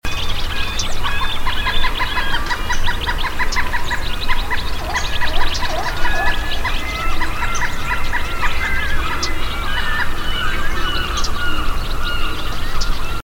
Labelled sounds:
Pileated Woodpecker (Dryocopus pileatus)
- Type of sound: call
- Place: Rocky Point Bird Observatory, Metchosin, Vancouver Island, BC, Canada
- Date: 2012-09-14 07:19